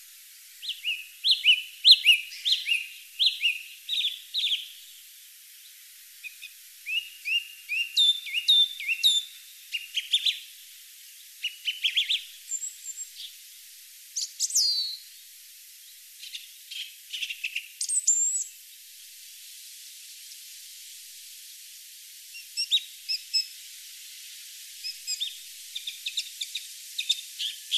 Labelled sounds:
Song Thrush (Turdus philomelos)
- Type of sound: song